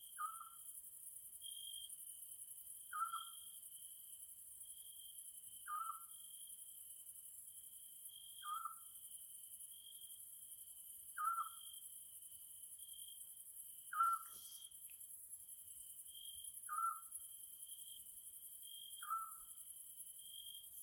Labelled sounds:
Eurasian Scops Owl (Otus scops)
- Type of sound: song
- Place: Ročko Polje, Općina Buzet, Istarska županija, Croatia
- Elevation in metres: 400
- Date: 2019-07-27 22:30